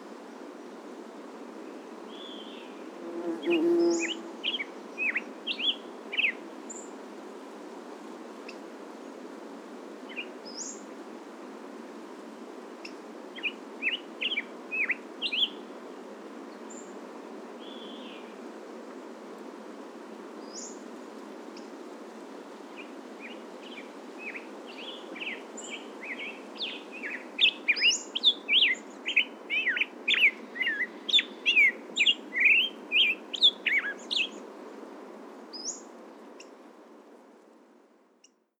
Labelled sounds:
Black-headed Grosbeak (Pheucticus melanocephalus)
- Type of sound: song